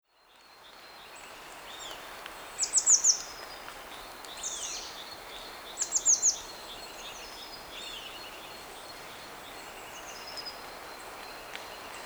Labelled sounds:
Eurasian Blue Tit (Cyanistes caeruleus)
- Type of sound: call, song
- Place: Naturpark Stromberg-Heuchelberg, Baden-Württemberg, Germany
- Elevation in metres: 460
- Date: 2015-02-21
- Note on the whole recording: Foraging in canopy of oak tree. Afternoon in mixed forest, rainy